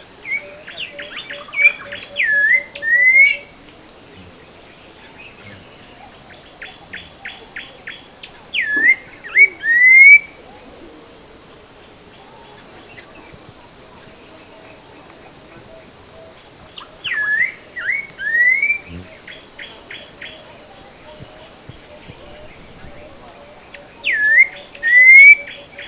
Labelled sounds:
Tanzanian Illadopsis (Illadopsis distans)
- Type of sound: song